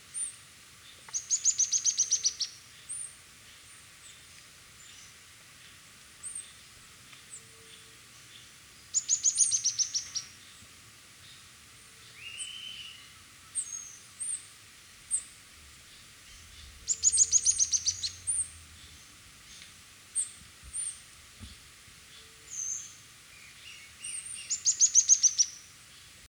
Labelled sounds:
Streaked Xenops (Xenops rutilans)
- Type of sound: song